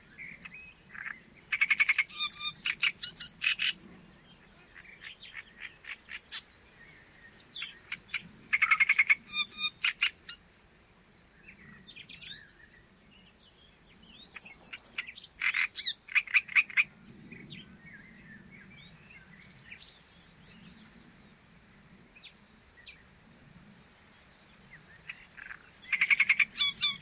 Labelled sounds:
Great Reed Warbler (Acrocephalus arundinaceus)
- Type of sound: song